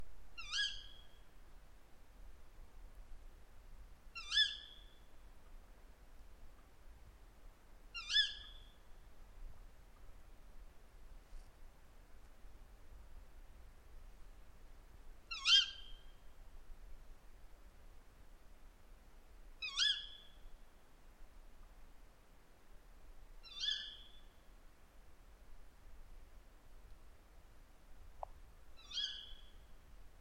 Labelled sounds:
Tawny Owl (Strix aluco)
- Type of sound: call
- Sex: female
- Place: Stolowe Mts. National Park (near Kudowa-Zdrój), Kłodzko County, Lower Silesian Voivodeship, Poland
- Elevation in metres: 750
- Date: 2016-05-05 23:00